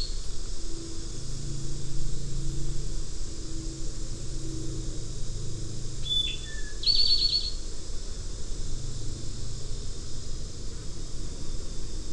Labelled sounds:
Eastern Towhee (Pipilo erythrophthalmus)
- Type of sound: song